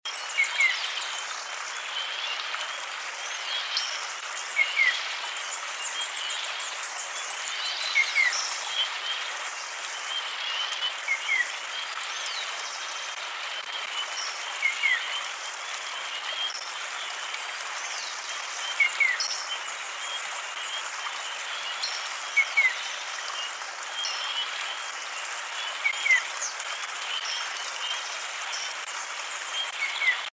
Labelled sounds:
Bolivian Antpitta (Grallaria cochabambae)
- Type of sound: song
- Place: Cañadon, Cochabamba dept., Bolivia
- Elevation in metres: 3100
- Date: 2001-09-11 08:30